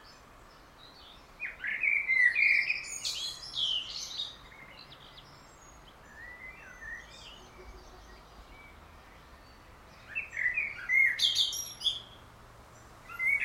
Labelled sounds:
Common Blackbird (Turdus merula)
- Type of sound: song